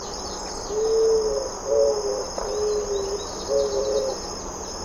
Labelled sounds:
Eared Dove (Zenaida auriculata)
- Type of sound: song
- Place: Candiota, Rio Grande do Sul, Brazil
- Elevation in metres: 220
- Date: 2015-01-28 08:00